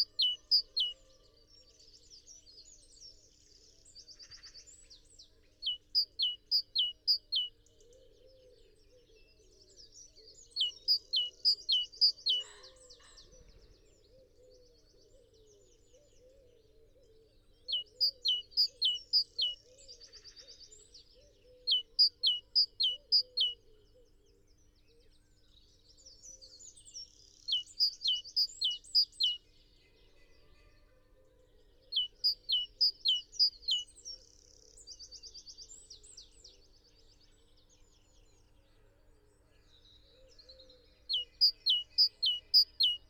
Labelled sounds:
Great Tit (Parus major)
- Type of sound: song